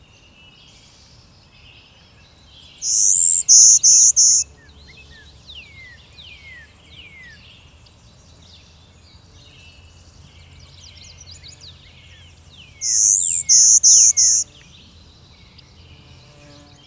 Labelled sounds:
Golden-winged Warbler (Vermivora chrysoptera)
- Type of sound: song